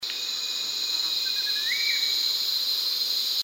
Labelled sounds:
Black Hawk-Eagle (Spizaetus tyrannus)
- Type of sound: flight call
- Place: Estação Ecológica de Murici, Alagoas, Brazil
- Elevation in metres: 110
- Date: 2004-03-19 15:12